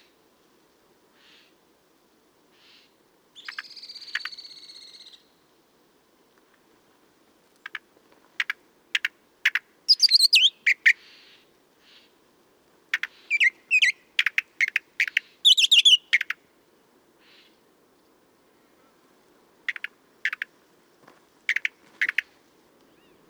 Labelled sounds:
Chilean Mockingbird (Mimus thenca)
- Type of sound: song